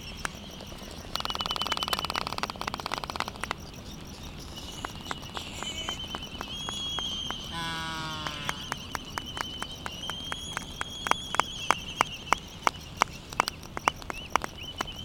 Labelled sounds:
Laysan Albatross (Phoebastria immutabilis)